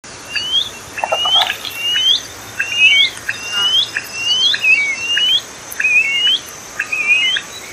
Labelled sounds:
White-bellied Seedeater (Sporophila leucoptera)
- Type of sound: song
- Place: Piscicultura - Goiânia, Goiânia, Goiás, Brazil
- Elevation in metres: 700
- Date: 2017-12-09 08:49